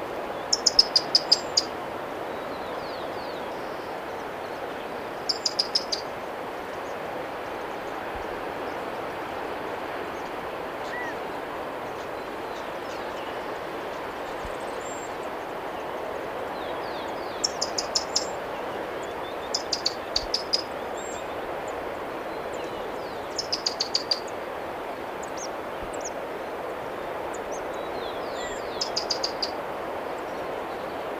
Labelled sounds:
Dusky-tailed Canastero (Pseudasthenes humicola)
- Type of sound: call